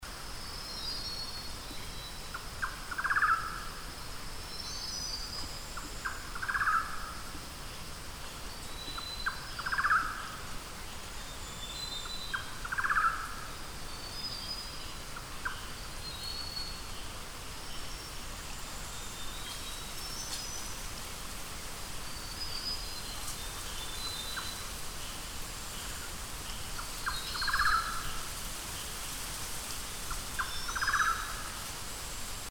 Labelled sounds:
Golden-naped Barbet (Psilopogon pulcherrimus)
- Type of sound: song
- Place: Mount Kinabalu, Sabah, Borneo, Malaysia
- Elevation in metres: 1700
- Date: 2009-03-20 09:00
- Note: Along Power Station road, near Timpohon Gate